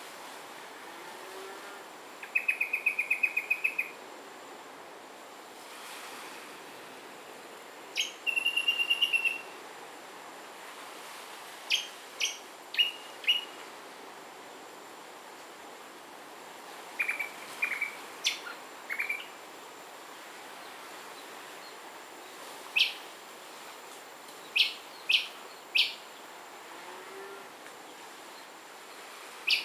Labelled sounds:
Grey-eared Honeyeater (Lichmera incana)
- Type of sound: song